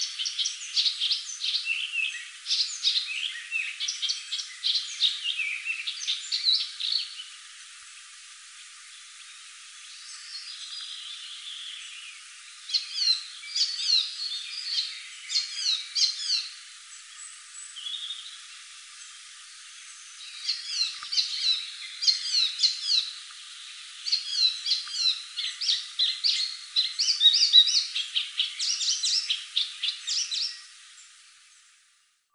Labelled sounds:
Icterine Warbler (Hippolais icterina)